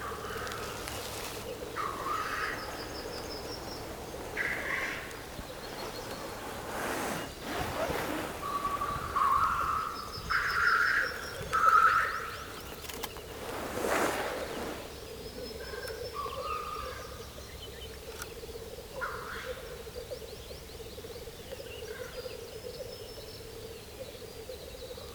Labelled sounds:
Black Grouse (Lyrurus tetrix)
- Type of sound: song